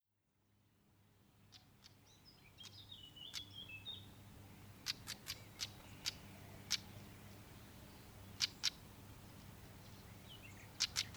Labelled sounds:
European Stonechat (Saxicola rubicola)